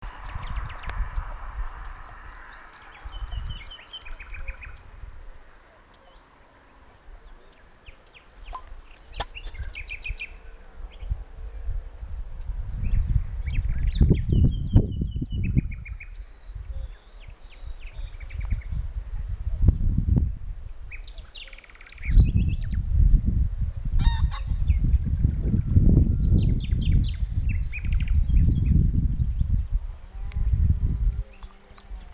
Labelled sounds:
Common Nightingale (Luscinia megarhynchos)
- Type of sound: song
- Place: Čeláre, Veľký Krtíš, Banskobystrický kraj, Slovakia
- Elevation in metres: 40
- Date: 2019-04-23 10:00